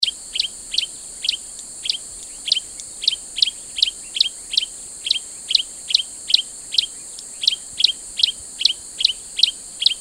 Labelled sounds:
Senegal Eremomela (Eremomela pusilla)
- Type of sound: dawn song, song
- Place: Mole National Park, Ghana
- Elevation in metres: 250
- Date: 2010-03-08
- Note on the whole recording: Bird singing and responding to playback of part of this recording and bill snapping. Several cuts combined here